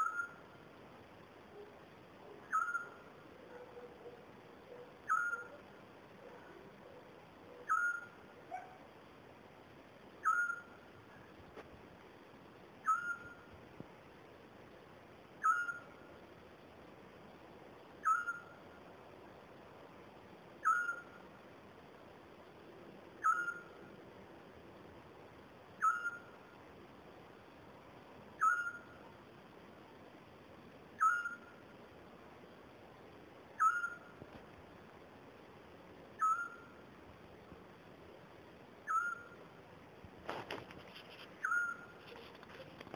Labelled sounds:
Eurasian Scops Owl (Otus scops)
- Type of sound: call